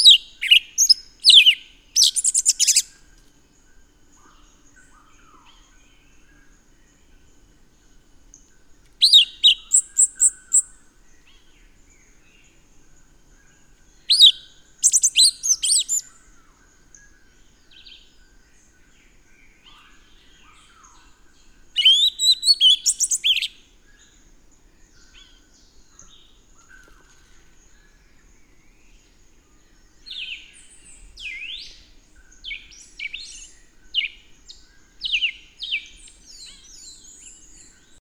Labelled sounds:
Yellow-legged Thrush (Turdus flavipes)
- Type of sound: song